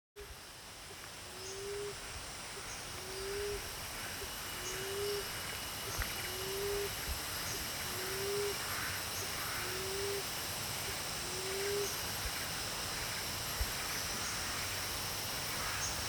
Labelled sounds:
Jambu Fruit Dove (Ptilinopus jambu)
- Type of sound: call
- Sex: male
- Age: adult
- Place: Raub District (near Fraser's Hill), Pahang, Malaysia
- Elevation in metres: 950
- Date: 2022-11-29 10:55
- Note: Recording not modified or filtered. Calling while perched on steep hillside ~30 m above road